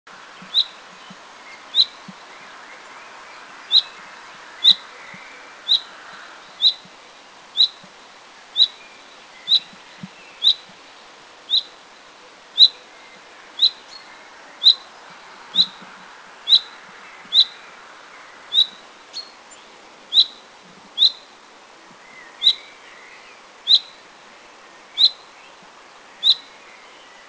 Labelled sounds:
Common Chaffinch (Fringilla coelebs)
- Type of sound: call
- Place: Viersel, Antwerp, Flanders, Belgium
- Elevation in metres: 10
- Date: 2010-05-15 08:00